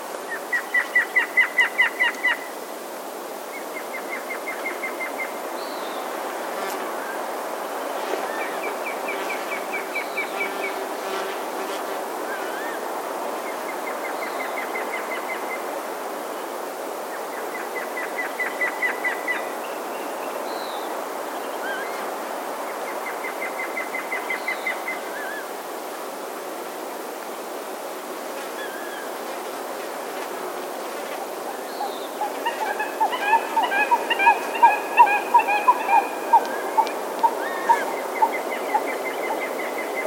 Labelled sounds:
Mountain Quail (Oreortyx pictus)
- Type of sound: call
- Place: Curtz Lake, Alpine County, California, United States
- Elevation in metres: 1900
- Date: 2016-08-09 10:45
- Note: Family group of about 8 birds same group as XC354696 and XC354698. High Pass Filter run and amplified